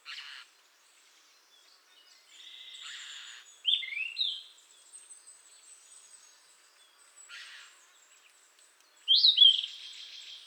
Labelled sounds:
Yellow-rumped Flycatcher (Ficedula zanthopygia)
- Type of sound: song